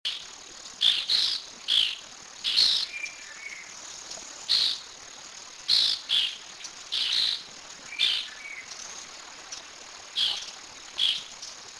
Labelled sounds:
Dusky Antbird (Cercomacroides tyrannina)
- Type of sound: call
- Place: Finca Esperanza Verde, Matagalpa, Nicaragua
- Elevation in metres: 1120
- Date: 2011-08-07 09:00
- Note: scolding calls from pair